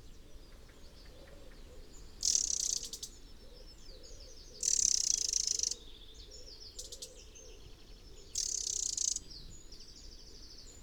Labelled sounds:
Eurasian Wren (Troglodytes troglodytes)
- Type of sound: call